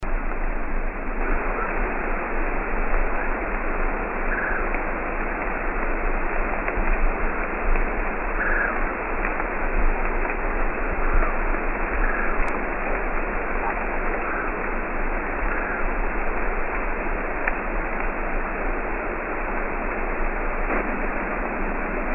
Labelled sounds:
Ocellated Poorwill (Nyctiphrynus ocellatus)
- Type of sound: song
- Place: Mata Sapucaia, Wanderlândia, Tocantins, Brazil
- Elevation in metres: 260
- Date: 2011-05-14 19:00